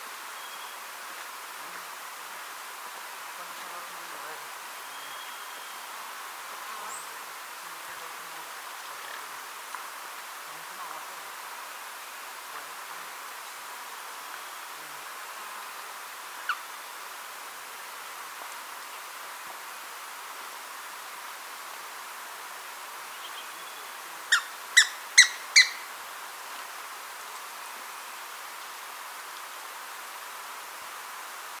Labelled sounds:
Black-throated Tody-Tyrant (Hemitriccus granadensis)
- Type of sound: song